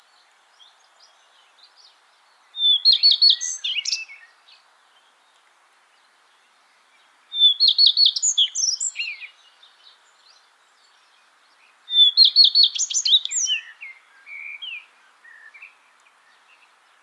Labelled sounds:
Common Redstart (Phoenicurus phoenicurus)
- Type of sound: call, song
- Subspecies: phoenicurus
- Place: Arrondissement de Mulhouse (near Saint-Louis), Haut-Rhin, Grand Est, France
- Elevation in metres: 280
- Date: 2024-04-27 07:37